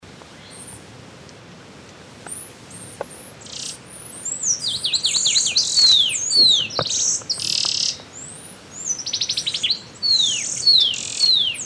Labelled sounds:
Yellow-breasted Brushfinch (Atlapetes latinuchus)
- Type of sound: duet
- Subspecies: spodionotus
- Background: Atlapetes crassus (call)
- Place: Carchi: Loma Laurel, Ecuador
- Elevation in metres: 2350
- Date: 1997-08-14 06:30